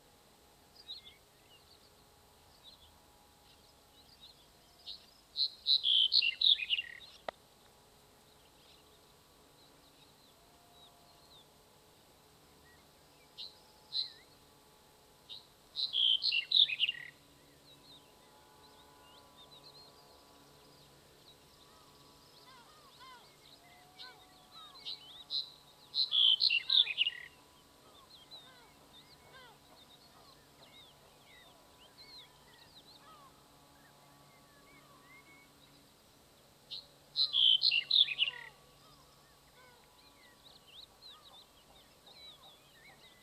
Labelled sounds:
Black-headed Bunting (Emberiza melanocephala)
- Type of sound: song